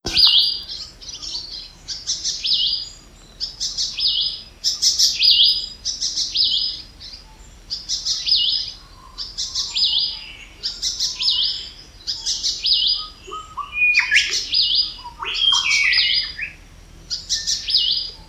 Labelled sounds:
White-eared Monarch (Carterornis leucotis)
- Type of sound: call, song
- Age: adult
- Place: Black Mountain Road, Australia
- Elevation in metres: 340
- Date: 2022-11-16 13:00
- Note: Zit and whistle calls repeated. Calling from near the road low in the rainforest. Hot, sunny, and humid